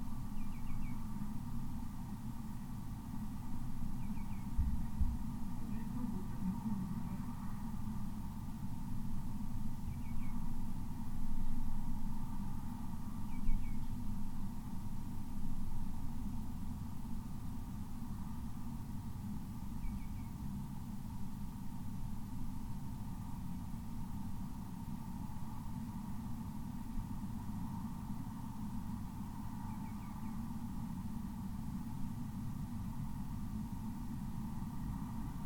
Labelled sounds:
Common Greenshank (Tringa nebularia)
- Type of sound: nocturnal flight call